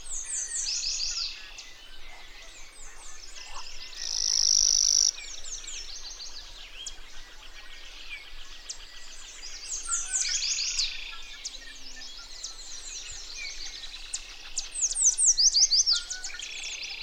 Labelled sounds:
Clay-colored Sparrow (Spizella pallida)
- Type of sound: song